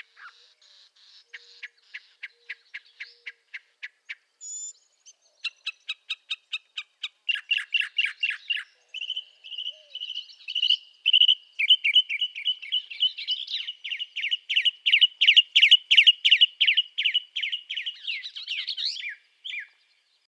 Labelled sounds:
Northern Mockingbird (Mimus polyglottos)